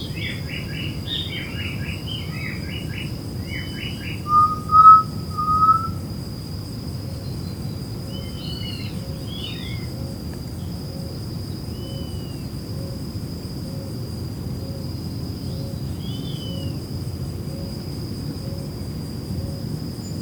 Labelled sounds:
Undulated Tinamou (Crypturellus undulatus)
- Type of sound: song